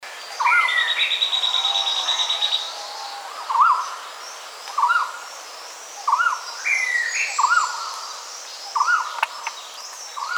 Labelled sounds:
Blue Pitta (Hydrornis cyaneus)
- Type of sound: song
- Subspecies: willoughbyi
- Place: east of Ho Tuyen Lam Lake, Dalat Plateau, Lam Ha District, Lâm Đồng, Vietnam
- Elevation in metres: 1650
- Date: 2014-03-08 12:22